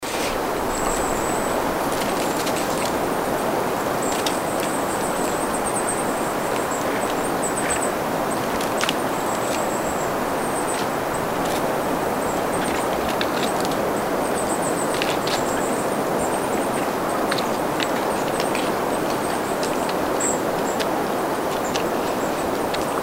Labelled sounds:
Yellow-browed Tit (Sylviparus modestus)
- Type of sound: call
- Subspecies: modestus
- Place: Sengor, Bhutan
- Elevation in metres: 3000
- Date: 2012-11-17 09:00
- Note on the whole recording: A large group mixed with some Phylloscopus warblers moving through a patch of Rhododendron